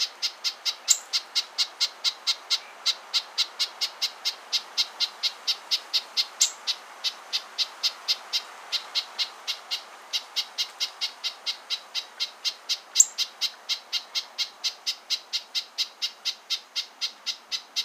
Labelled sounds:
White-eyed Vireo (Vireo griseus)
- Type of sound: alarm call